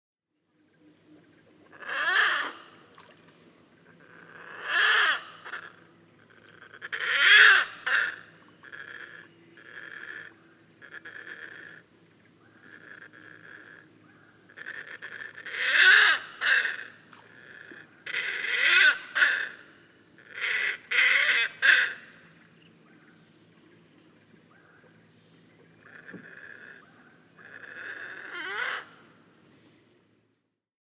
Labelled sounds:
Black Hornbill (Anthracoceros malayanus)
- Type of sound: call
- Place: Lower Kinabatangan River, Sabah, Borneo, Malaysia
- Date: 2017-02-13 16:30